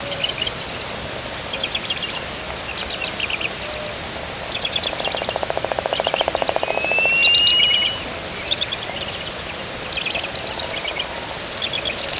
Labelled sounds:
Melodious Lark (Mirafra cheniana)
- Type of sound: song
- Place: Emthanjeni Local Municipality, Bo-Karoo, Northern Cape, South Africa
- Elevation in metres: 1300
- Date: 2020-10-15 05:30